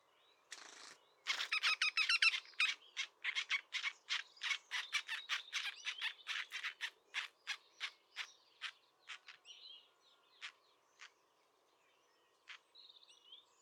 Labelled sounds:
Eurasian Wryneck (Jynx torquilla)
- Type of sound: alarm call, call, flight call
- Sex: female, male
- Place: Saint-Pierre, Jura, Bourgogne-Franche-Comté, France
- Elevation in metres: 900
- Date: 2021-04-20 06:30